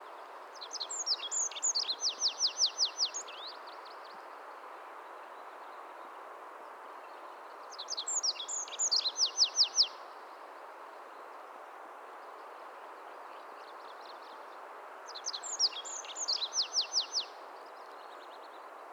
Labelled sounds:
Olive-backed Pipit (Anthus hodgsoni)
- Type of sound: song
- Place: Dzhidinsky District, Buryatiya Republits, Russian Federation
- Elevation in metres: 1400
- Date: 2019-06-01 17:00